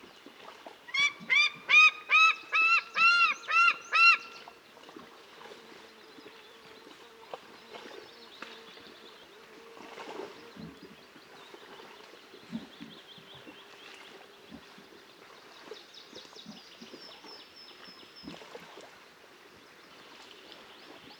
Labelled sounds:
White-tailed Eagle (Haliaeetus albicilla)